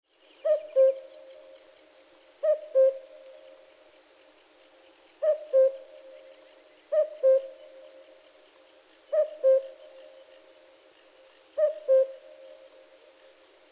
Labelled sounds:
Common Cuckoo (Cuculus canorus)
- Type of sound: song
- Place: Hornborgasjön, Västra Götalands län, Sweden
- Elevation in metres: 120
- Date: 1965-06-05 00:00